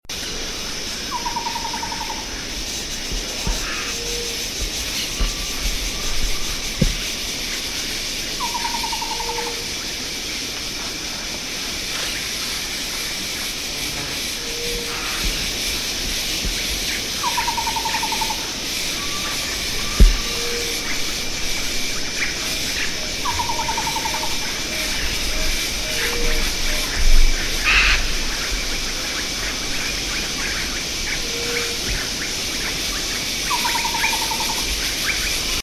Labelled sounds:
Amazonian Antpitta (Hylopezus berlepschi)
- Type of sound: call, song
- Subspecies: yessupi
- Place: Amazonia Lodge, Alto Madre de Dios, Peru
- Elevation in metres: 500
- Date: 2008-09-19 7:00